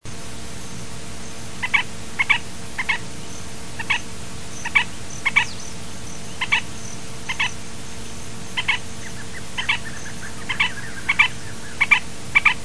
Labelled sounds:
Red-shouldered Spinetail (Synallaxis hellmayri)
- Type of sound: alarm call
- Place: Serra das Moças, Parambu, State of Ceará, Brazil
- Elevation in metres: 800
- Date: 2006-03-17 07:20